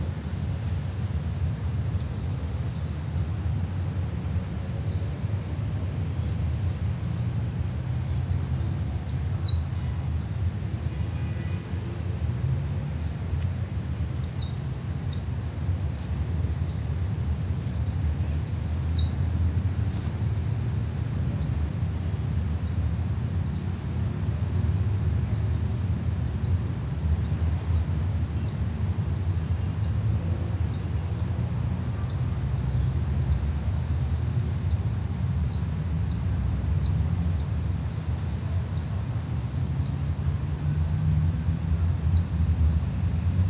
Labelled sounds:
Blackpoll Warbler (Setophaga striata)
- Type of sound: call
- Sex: male
- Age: adult
- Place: Jardin Botanico, Quito, Ecuador
- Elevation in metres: 2800
- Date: 2021-04-07 09:37